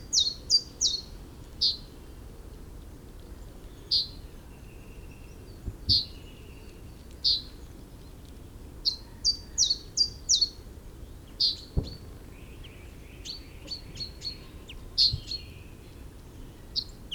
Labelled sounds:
Common Chiffchaff (Phylloscopus collybita)
- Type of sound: song
- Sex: male
- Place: Ryedale District (near West Heslerton), North Yorkshire, England, United Kingdom
- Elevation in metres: 160
- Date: 2012-04-09 07:47